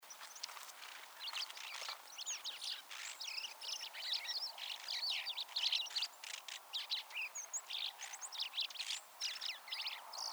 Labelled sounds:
Lark Sparrow (Chondestes grammacus)
- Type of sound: song
- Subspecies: strigatus
- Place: Rodeo, Hidalgo County, New Mexico, United States
- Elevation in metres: 1200
- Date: 2008-12-21 09:03
- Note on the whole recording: wintering birds, chorus of growling song, cut No 1